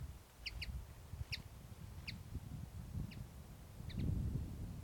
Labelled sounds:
Common Linnet (Linaria cannabina)
- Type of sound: alarm call
- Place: Gmina Czempiń (near Roszkowo), Kościan County, Greater Poland Voivodeship, Poland
- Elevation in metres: 70
- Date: 2021-11-14 11:26